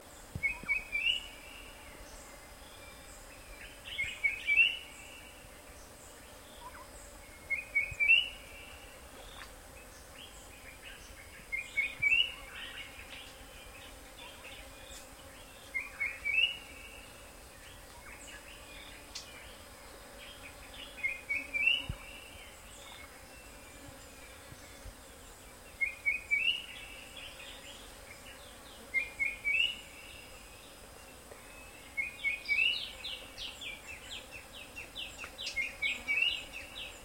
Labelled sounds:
Orange-breasted Bushshrike (Chlorophoneus sulfureopectus)
- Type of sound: song
- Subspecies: sulfureopectus
- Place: Parc National de la Comoé, Comoé river., Ivory Coast
- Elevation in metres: 220
- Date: 2016-05-02 11:15
- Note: Absolutely similar to XC177372. Clearly a local dialect